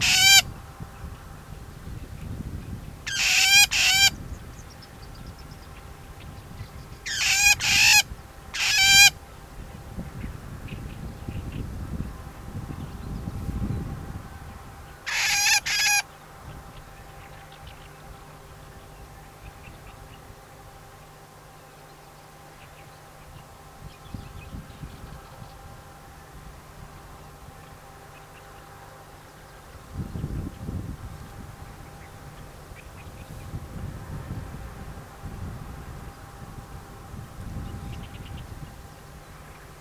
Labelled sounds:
Chinese Grey Shrike (Lanius sphenocercus)
- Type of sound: call